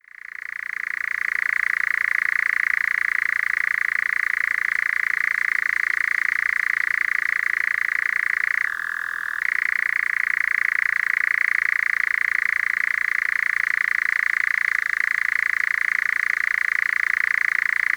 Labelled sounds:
European Nightjar (Caprimulgus europaeus)
- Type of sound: song
- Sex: male
- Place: Indicatie paal wandelpaden (near Egmond-Binnen), Bergen, Noord-Holland, Netherlands
- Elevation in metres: 10
- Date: 2019-06-25 23:00